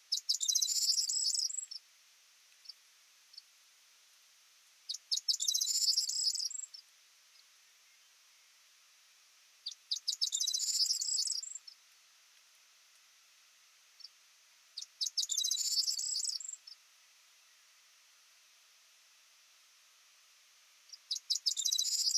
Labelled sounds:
Corn Bunting (Emberiza calandra)
- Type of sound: song